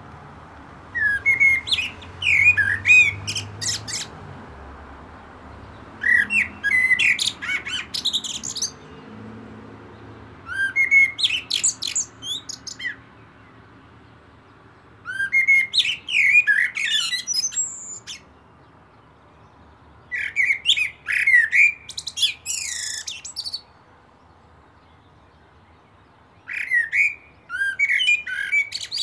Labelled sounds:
Common Blackbird (Turdus merula)
- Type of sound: song